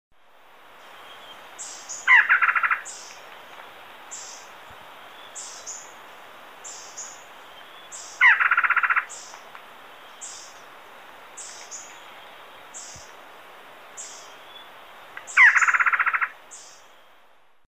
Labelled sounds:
Uniform Antshrike (Thamnophilus unicolor)
- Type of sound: alarm calls
- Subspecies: unicolor
- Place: Pichincha: Mindo area, Ecuador
- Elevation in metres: 1600